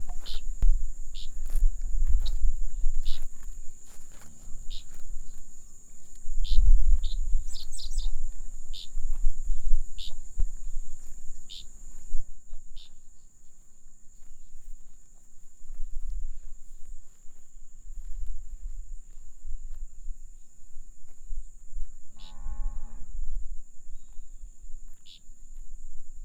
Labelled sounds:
Dickcissel (Spiza americana)
- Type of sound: song
- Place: Rio Caña, Ngäbe-Buglé, Panama
- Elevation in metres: 0
- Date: 2018-09-30 07:02